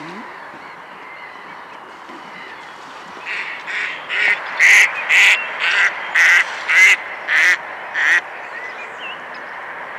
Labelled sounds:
Gadwall (Mareca strepera)
- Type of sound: flight call
- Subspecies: strepera
- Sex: female, male
- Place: Val-de-Reuil, Eure, Normandie, France
- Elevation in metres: 10
- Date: 2018-01-02 08:00